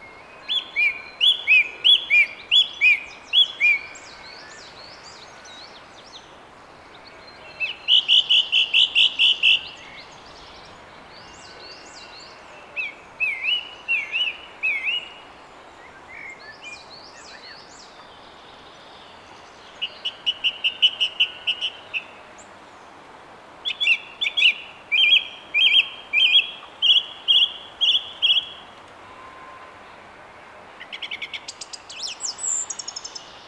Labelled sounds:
Song Thrush (Turdus philomelos)
- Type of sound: song